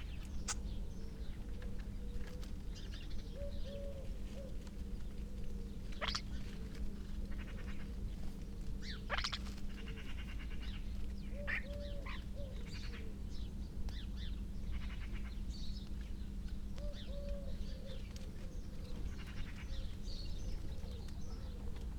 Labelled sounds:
Common Starling (Sturnus vulgaris)